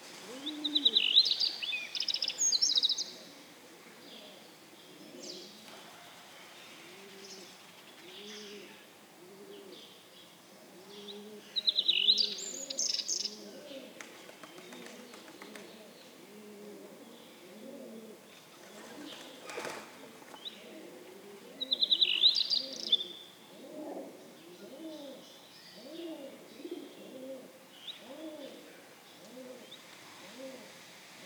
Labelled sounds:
Common Redstart (Phoenicurus phoenicurus)